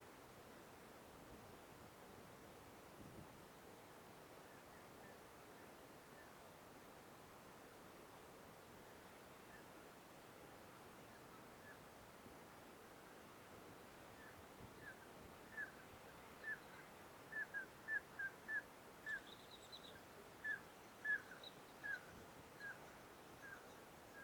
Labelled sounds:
Common Scoter (Melanitta nigra)
- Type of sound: flight call, nocturnal flight call
- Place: Mörbylånga Municipality, Kalmar län, Sweden
- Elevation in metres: 0
- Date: 2018-04-20 00:30
- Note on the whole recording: Nocturnal flight call, some noise reduction